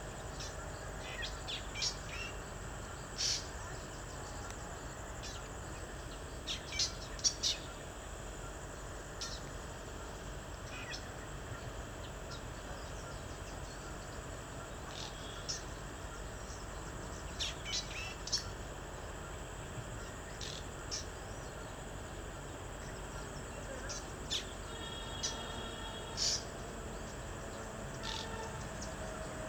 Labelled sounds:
Glossy-backed Drongo (Dicrurus divaricatus)